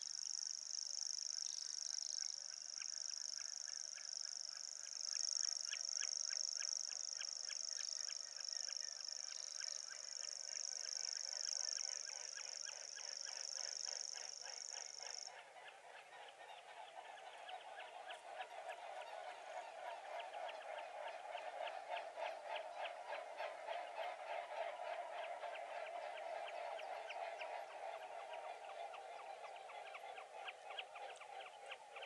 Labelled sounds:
Mute Swan (Cygnus olor)
- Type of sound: call
- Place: Lawki Swamp, Biebrza NP, Gm. Trzcianne, moniecki, podlaskie, Poland
- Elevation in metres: 100
- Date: 2020-06-19 7:25
- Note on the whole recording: automatic record